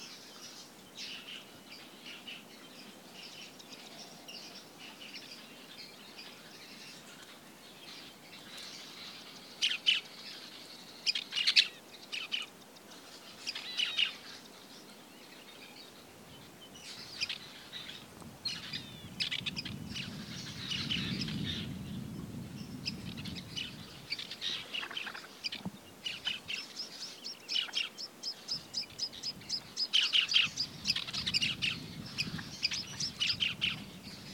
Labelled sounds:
South African Cliff Swallow (Petrochelidon spilodera)
- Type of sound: call